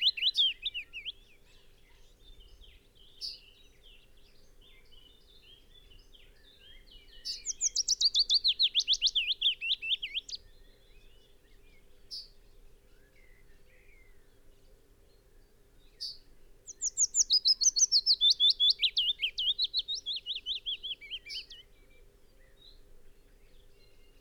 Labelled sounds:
Willow Warbler (Phylloscopus trochilus)
- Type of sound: song